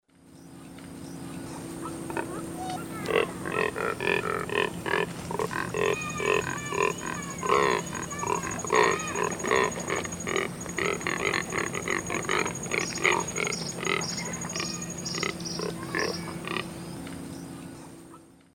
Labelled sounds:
Neotropic Cormorant (Nannopterum brasilianum)
- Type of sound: call
- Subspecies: brasilianum
- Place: Manabí: La Segua marsh (Chone lakes), Ecuador
- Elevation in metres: 20
- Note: Moore et al. 2013: Bird Sounds of Ecuador DVD Perched birds